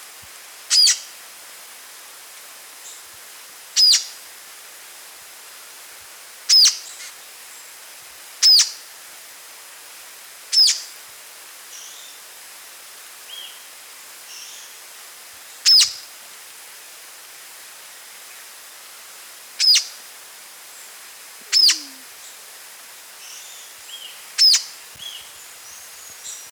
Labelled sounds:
Rufous-tailed Antbird (Drymophila genei)
- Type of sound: call